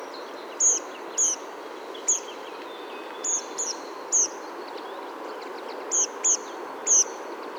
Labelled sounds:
Tree Pipit (Anthus trivialis)
- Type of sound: flight call
- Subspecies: trivialis
- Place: Greifswalder Oie, Mecklenburg-Vorpommern, Germany
- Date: 2009-04-30